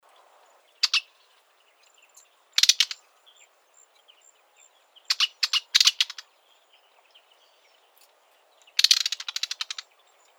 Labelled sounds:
Malagasy Brush Warbler (Nesillas typica)
- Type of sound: call
- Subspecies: typica
- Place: Anjozorobe, Mananara Lodge, Madagascar
- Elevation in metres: 1300
- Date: 2012-11-16